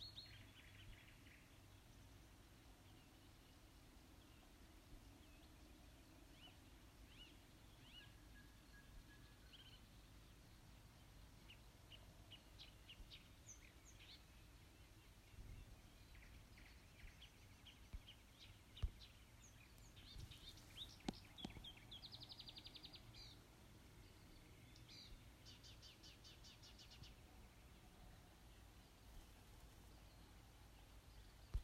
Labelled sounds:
Marsh Warbler (Acrocephalus palustris)
- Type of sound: song